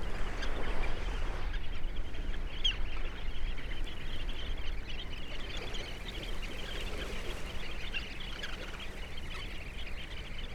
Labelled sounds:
Sanderling (Calidris alba)
- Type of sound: call